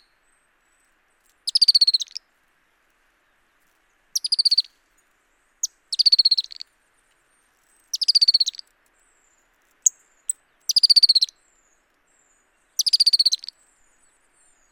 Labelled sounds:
Marcapata Spinetail (Cranioleuca marcapatae)
- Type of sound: song